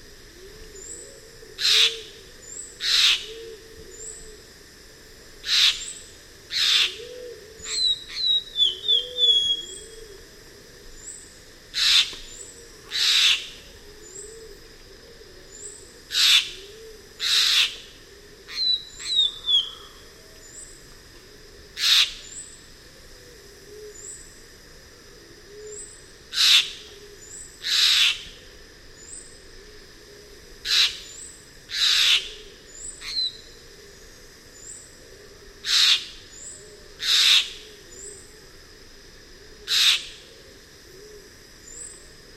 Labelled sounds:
Hair-crested Drongo (Dicrurus hottentottus)
- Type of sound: call